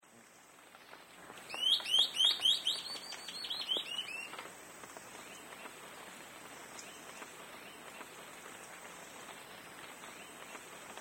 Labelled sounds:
Bicolored Antbird (Gymnopithys bicolor)
- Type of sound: song
- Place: La Lupe, Nicaragua
- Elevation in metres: 0